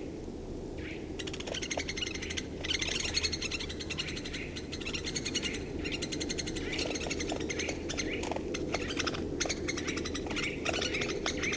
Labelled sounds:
Lesser Spotted Woodpecker (Dryobates minor)